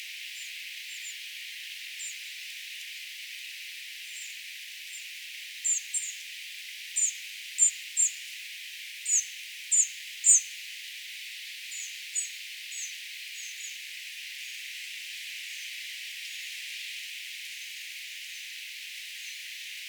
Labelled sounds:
Hawfinch (Coccothraustes coccothraustes)
- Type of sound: call
- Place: Baikal Ringing Station, Tankhoy, Irkutsk, Russian Federation
- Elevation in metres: 440
- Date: 2018-06-06 08:37